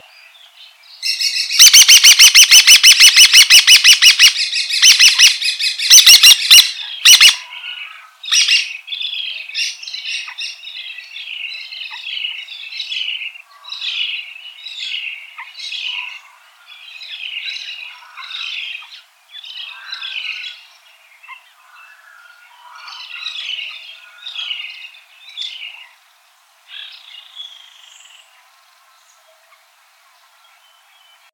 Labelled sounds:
Brown-hooded Kingfisher (Halcyon albiventris)
- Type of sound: call
- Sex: female, male
- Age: adult
- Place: City of Matlosana (near Klerksdorp), Southern DC, North West, South Africa
- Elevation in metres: 1400
- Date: 2021-06-27 14:00
- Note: Calling from farmyard